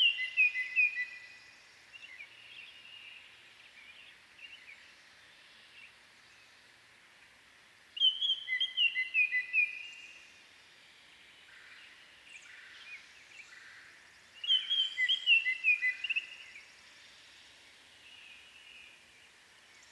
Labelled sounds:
Baltimore Oriole (Icterus galbula)
- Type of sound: song